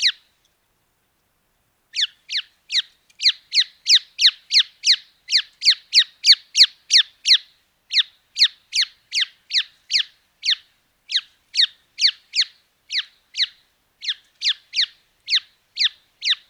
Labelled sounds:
Yellow-plumed Honeyeater (Ptilotula ornata)
- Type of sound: call